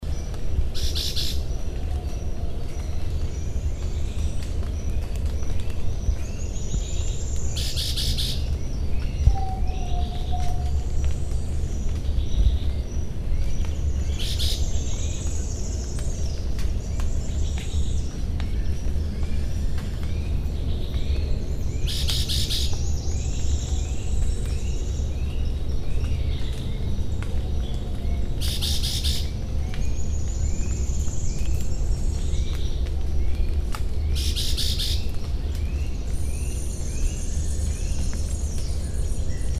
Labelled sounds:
Chestnut-bellied Euphonia (Euphonia pectoralis)
- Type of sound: call
- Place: Sítio do Cervo, Miracatú-SP, Brazil
- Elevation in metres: 50
- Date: 2008-10-23
- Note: Calling from mid-storey in closed-canopy forest